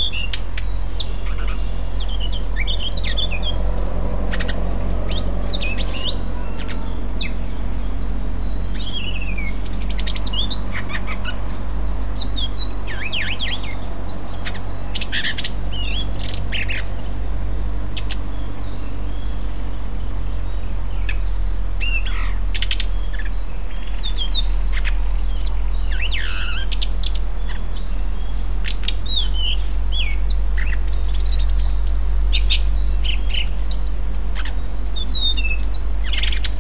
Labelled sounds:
White-bellied Blue Robin (Sholicola albiventris)
- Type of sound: song